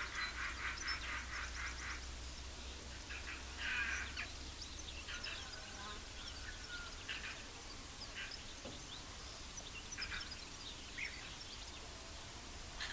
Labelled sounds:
European Roller (Coracias garrulus)
- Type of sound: call